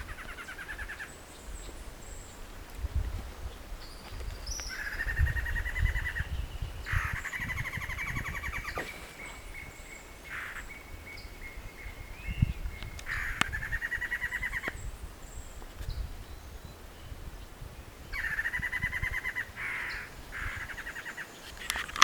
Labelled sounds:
Black-crested Antshrike (Sakesphorus canadensis)
- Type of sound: call